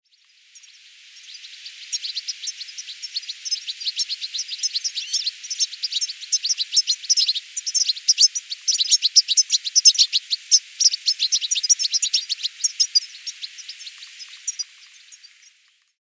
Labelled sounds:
European Goldfinch (Carduelis carduelis)
- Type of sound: flight call
- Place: Naturpark Stromberg-Heuchelberg, Baden-Württemberg, Germany
- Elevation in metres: 220
- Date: 2014-08-23
- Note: Farmland, windy, noon